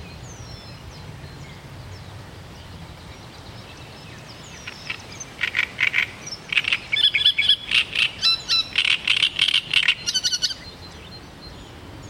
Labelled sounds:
Great Reed Warbler (Acrocephalus arundinaceus)
- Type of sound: song